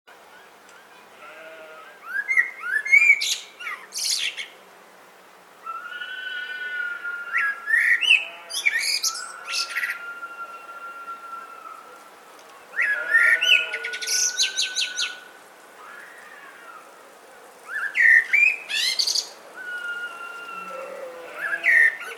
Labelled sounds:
Common Blackbird (Turdus merula)
- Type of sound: song
- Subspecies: intermedius
- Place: Jabagly, Kazakhstan
- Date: 2009-05-02